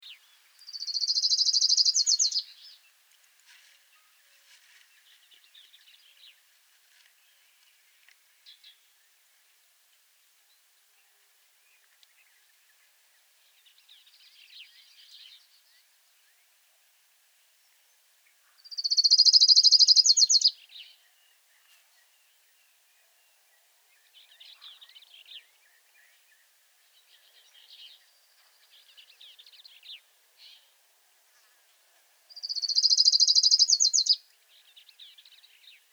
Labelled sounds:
Lucy's Warbler (Leiothlypis luciae)
- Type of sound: song
- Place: San Bernardino National Wildlife Refuge, Cochise County, Arizona, United States
- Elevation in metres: 1100
- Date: 2022-05-23 11:24